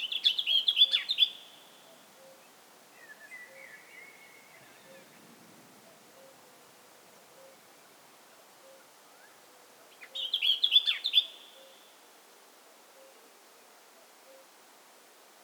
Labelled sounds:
Hume's Whitethroat (Curruca althaea)
- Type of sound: song